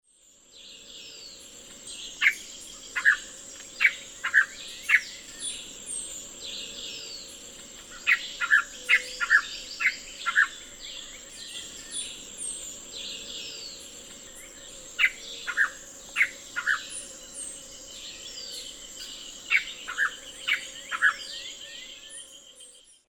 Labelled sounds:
Yellow-tailed Oriole (Icterus mesomelas)
- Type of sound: call
- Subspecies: taczanowskii
- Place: Manabí: Río Ayampe, Ecuador
- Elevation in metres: 50